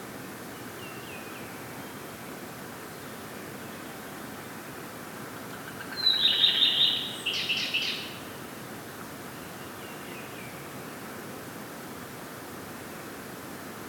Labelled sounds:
Common Redstart (Phoenicurus phoenicurus)
- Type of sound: song